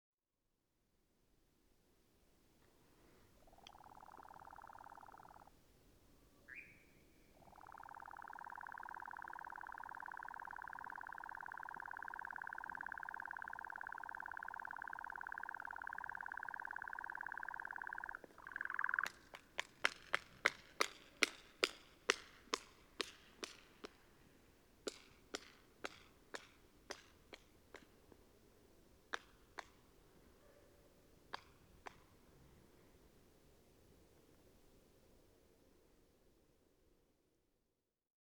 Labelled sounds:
European Nightjar (Caprimulgus europaeus)
- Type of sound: Wingflap, call, song
- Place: Mohemmet, Skallhult, Brevik Västergötland, Sweden
- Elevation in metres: 200
- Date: 2015-06-05 23:50